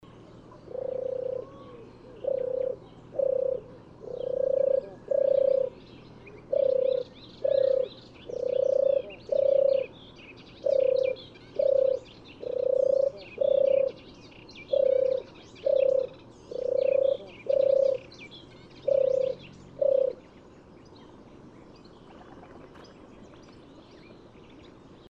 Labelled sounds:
European Turtle Dove (Streptopelia turtur)
- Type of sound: song
- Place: Timoneda d'Alfés, Lleida, Catalonia, Spain
- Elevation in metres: 190
- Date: 2017-06-04 07:30